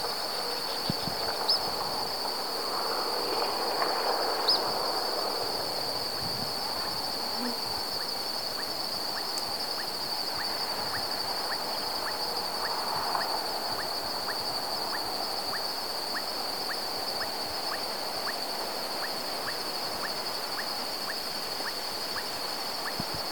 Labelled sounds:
Scarlet Flycatcher (Pyrocephalus rubinus)
- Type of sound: song
- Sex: male
- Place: Reserva Natural Rincón de Santa María. Ituzaingó, Corrientes, Argentina
- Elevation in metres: 90
- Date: 2020-09-07 18:45
- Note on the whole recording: Grabación de un macho de Pyrocephalus rubinusen el parquizado de Reserva Natural Rincón de Santa María